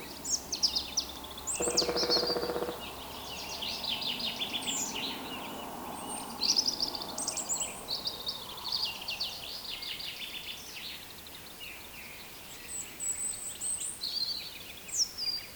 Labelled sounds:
Eurasian Three-toed Woodpecker (Picoides tridactylus)
- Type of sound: drumming